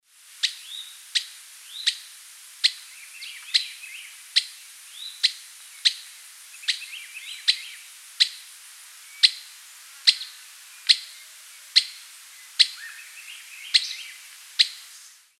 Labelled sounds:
Streaked Flycatcher (Myiodynastes maculatus)
- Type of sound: song
- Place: PP Cruce Caballero, Misiones, Argentina
- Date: 1989-12-14